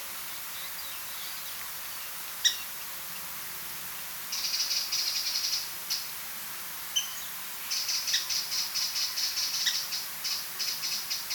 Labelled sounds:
Water Rail (Rallus aquaticus)
- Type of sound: call